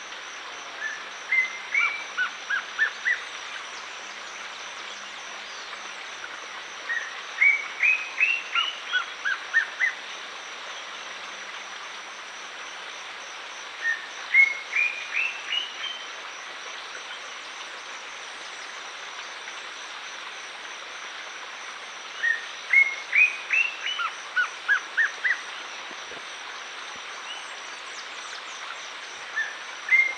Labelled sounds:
Black Antbird (Cercomacroides serva)